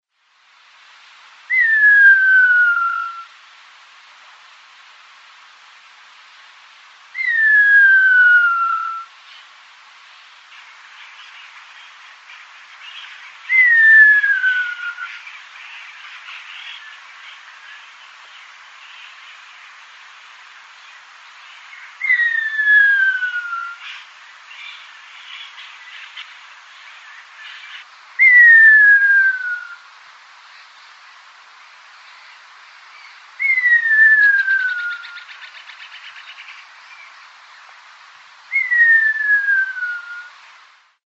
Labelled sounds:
Greater Rhea (Rhea americana)
- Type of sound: call
- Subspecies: araneipes
- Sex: female, male
- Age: juvenile
- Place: Estancia S. Juan Poriahu, Corrientes -27.42, -57.11, Argentina
- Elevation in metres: 70
- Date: 2002-11-29 08:00
- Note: Calls of an orphaned Rhea chick born in the estancia. It was kept outdoors around the house and given food as a pet